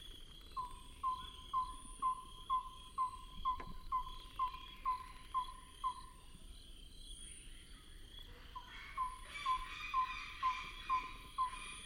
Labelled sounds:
Karthala Scops Owl (Otus pauliani)
- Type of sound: song
- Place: Oichili, Ngazidja, Comoros
- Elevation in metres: 1900
- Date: 2017-10-10 20:00